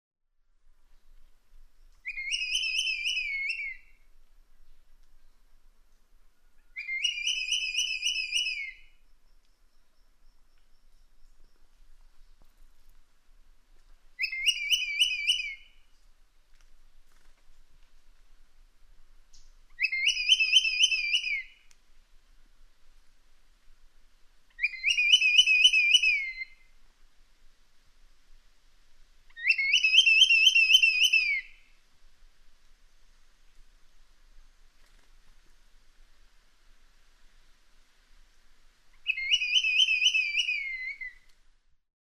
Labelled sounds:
Bright-rumped Attila (Attila spadiceus)
- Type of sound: call
- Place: PN Yaxhá, Petén, Guatemala
- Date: 2024-02-20 16:00